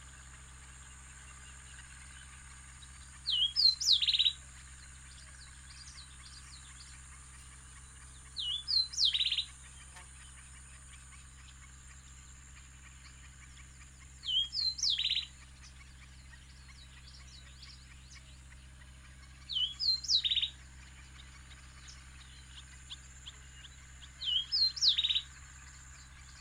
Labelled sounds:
Happy Wren (Pheugopedius felix)
- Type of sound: song